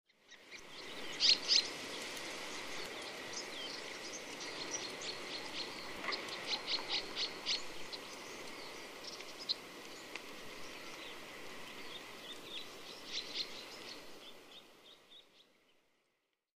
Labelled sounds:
Little Woodswallow (Artamus minor)
- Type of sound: call
- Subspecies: minor
- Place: The Loop, Kalbarri National Park, Kalbarri, Australia
- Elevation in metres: 200
- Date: 2012-05-11 12:22
- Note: Same birds as XC 107832. Small flock flying over a canyon and resting in dead trees.Recording equipment: Telinga Pro 7 Dat Mic, Sound Devices 702